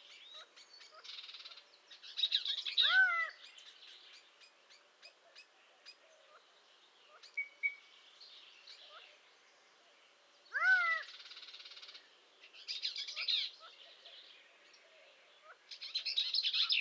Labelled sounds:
Gambel's Quail (Callipepla gambelii)